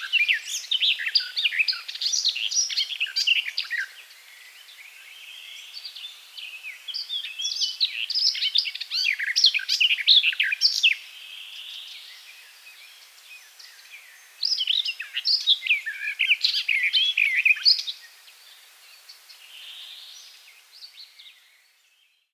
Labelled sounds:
Garden Warbler (Sylvia borin)
- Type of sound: song